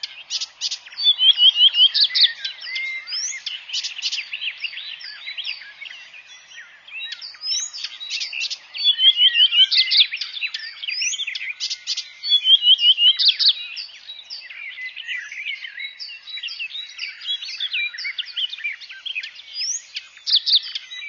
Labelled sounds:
Blyth's Reed Warbler (Acrocephalus dumetorum)